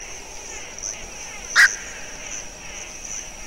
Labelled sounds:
Black-crowned Night Heron (Nycticorax nycticorax)